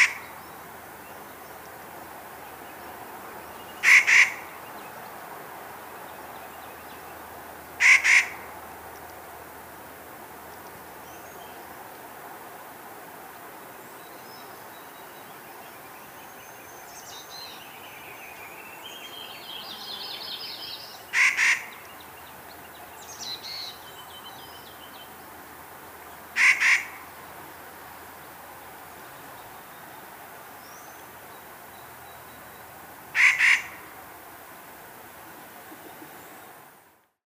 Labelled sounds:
Clark's Nutcracker (Nucifraga columbiana)
- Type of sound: call